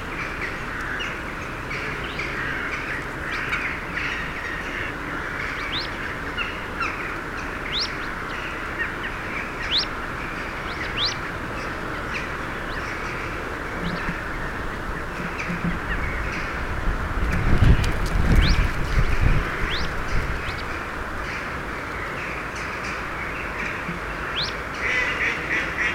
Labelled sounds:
Mandarin Duck (Aix galericulata)
- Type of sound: song